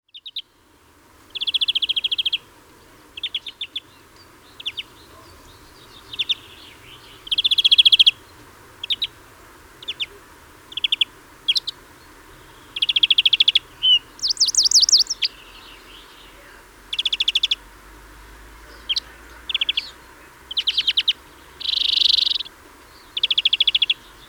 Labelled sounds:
European Greenfinch (Chloris chloris)
- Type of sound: song
- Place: Hulsig St., Skagen, Frederikshavn Municipality, North Denmark Region, Denmark
- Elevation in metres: 10
- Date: 2017-04-15 13:30